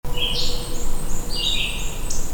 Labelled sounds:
Black-and-white Warbler (Mniotilta varia)
- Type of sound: song
- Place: Appalachian Cove, Travelers Rest, Greenville County, South Carolina, United States
- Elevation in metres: 550
- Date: 2017-05-22 08:00